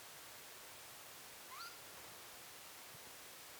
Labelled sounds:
Fieldfare (Turdus pilaris)
- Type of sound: flight call
- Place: Bellefontaine, Jura, Bourgogne-Franche-Comté, France
- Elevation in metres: 1200
- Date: 2020-12-30 10:00